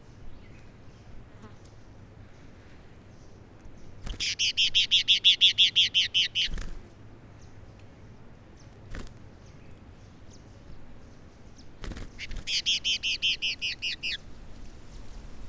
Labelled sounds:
Fuscous Flycatcher (Cnemotriccus fuscatus)
- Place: Bolivia Falls of the Madiera, Pando/Beni, BO, Bolivia
- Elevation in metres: 150
- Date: 2005-10-27 07:40